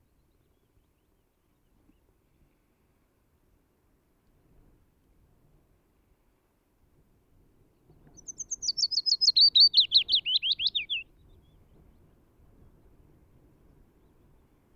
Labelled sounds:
Willow Warbler (Phylloscopus trochilus)
- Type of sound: song